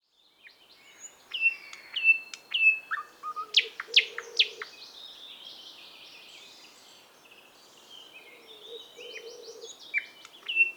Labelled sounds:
Thrush Nightingale (Luscinia luscinia)
- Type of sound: song
- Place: Viikki-Vanhankaupunginlahti, Helsinki, Uusimaa, Finland
- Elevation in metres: 0
- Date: 2021-05-16 08:30